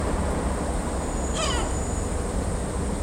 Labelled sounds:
Yellow-legged Gull (Larus michahellis)
- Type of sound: call
- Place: Ajaccio Port (near Ajaccio), Corse-du-Sud, Corse, France
- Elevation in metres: 0
- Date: 2023-10-07 07:13